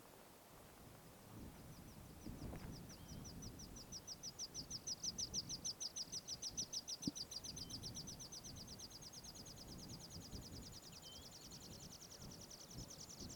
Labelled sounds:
European Rock Pipit (Anthus petrosus)
- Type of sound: song
- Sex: male
- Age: adult
- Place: Arrondissement de Brest (near Ushant), Finistere, Brittany, France
- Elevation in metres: 20
- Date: 2023-05-19 09:05